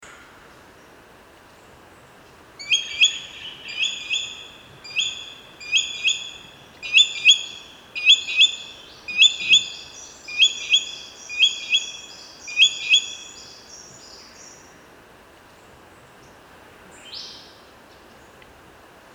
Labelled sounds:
Grey Goshawk (Accipiter novaehollandiae)
- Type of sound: call
- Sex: female
- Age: adult
- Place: Caveside, Meander Valley Council, Tasmania, Australia
- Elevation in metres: 420
- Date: 2020-06-28 11:00
- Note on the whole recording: Same bird as XC572084. After it was seen being chased by ravens but again, perched where i couldn't see it